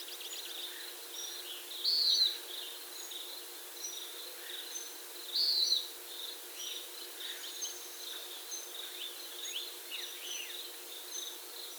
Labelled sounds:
Western Wood Pewee (Contopus sordidulus)
- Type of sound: song